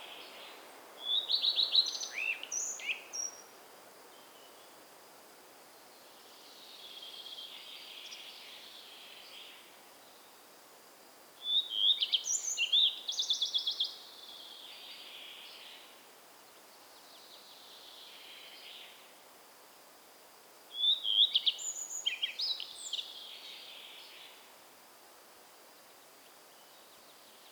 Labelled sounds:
Common Redstart (Phoenicurus phoenicurus)
- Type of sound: song